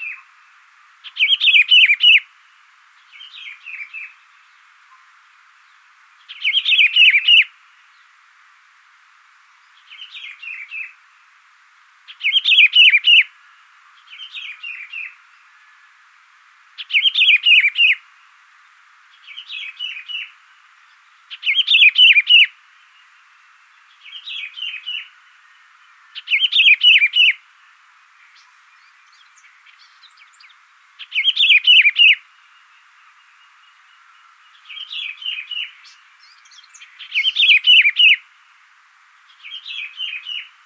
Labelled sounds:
Rufous-browed Peppershrike (Cyclarhis gujanensis)
- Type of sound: song